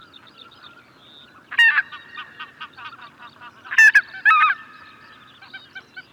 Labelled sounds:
Greater White-fronted Goose (Anser albifrons)
- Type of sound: call
- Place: Svētes paliene, Latvia
- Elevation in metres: 0
- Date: 2008-04-01 06:02